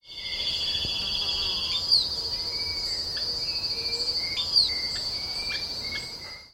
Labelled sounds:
Striolated Manakin (Machaeropterus striolatus)
- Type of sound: song
- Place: Altamira Edo Barinas, Venezuela
- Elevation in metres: 750
- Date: 2010-01-26 03:30